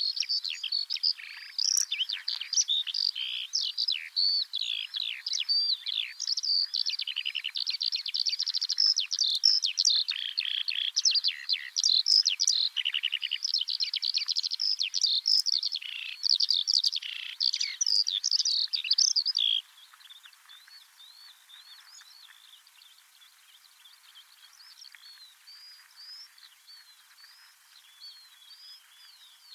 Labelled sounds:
Eurasian Skylark (Alauda arvensis)
- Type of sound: song